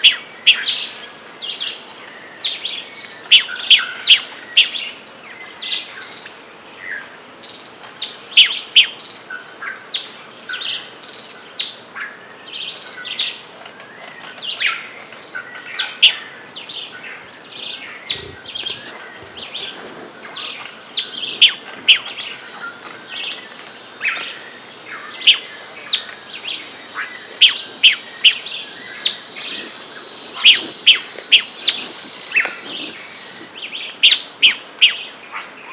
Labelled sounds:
Fuscous Flycatcher (Cnemotriccus fuscatus)
- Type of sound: call